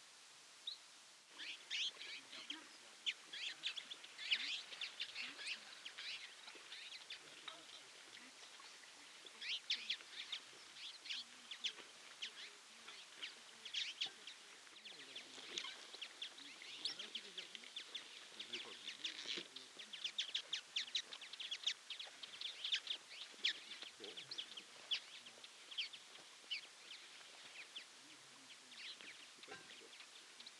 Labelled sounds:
Twite (Linaria flavirostris)